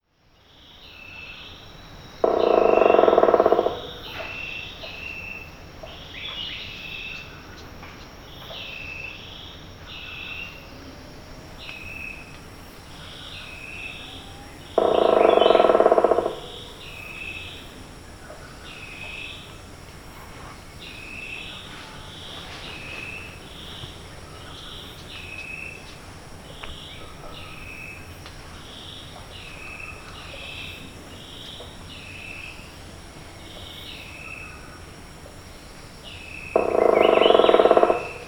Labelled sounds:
Bamboo Woodpecker (Gecinulus viridis)
- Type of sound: drumming
- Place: Khlong Suan, Khlong Saeng Wildlife Sanctuary, Suratthani Province, Thailand
- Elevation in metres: 120
- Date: 2016-02-03 09:15